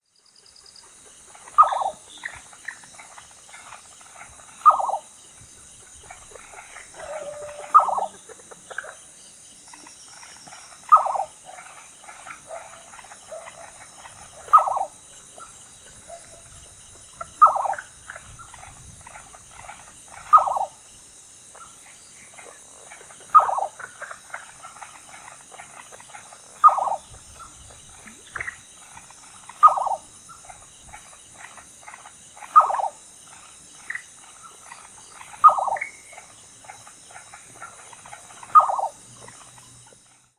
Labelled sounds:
Jerdon's Nightjar (Caprimulgus atripennis)
- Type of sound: song
- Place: Sigiriya forest, Sri Lanka
- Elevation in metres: 200
- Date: 2012-01-03 20:44